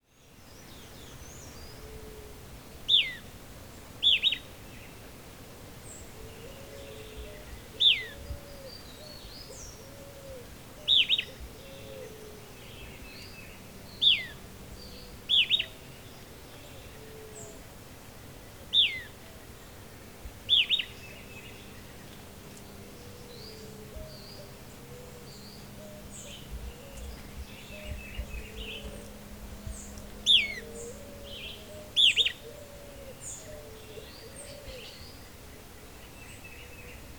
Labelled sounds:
Euler's Flycatcher (Lathrotriccus euleri)
- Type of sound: song
- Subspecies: euleri
- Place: Serra dos Cocais, Valinhos, São Paulo, Brazil
- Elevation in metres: 800
- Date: 2020-09-06 06:30